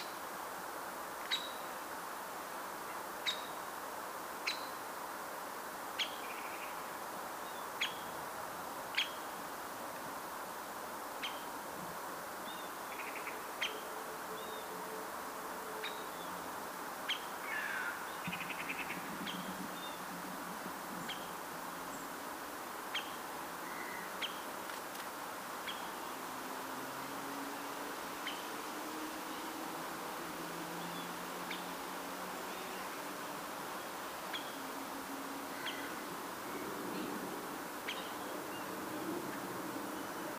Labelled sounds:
Syrian Woodpecker (Dendrocopos syriacus)
- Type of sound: call